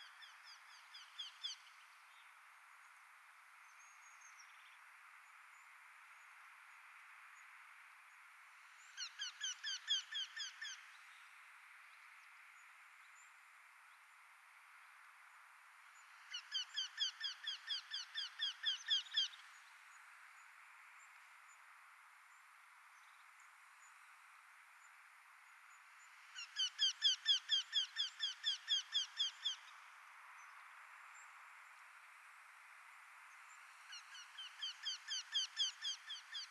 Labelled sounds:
Eurasian Wryneck (Jynx torquilla)
- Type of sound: song